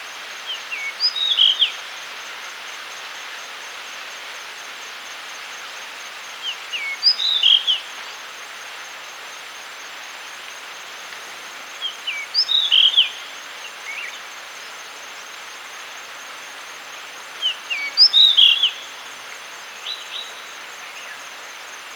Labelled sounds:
Pied Bush Chat (Saxicola caprata)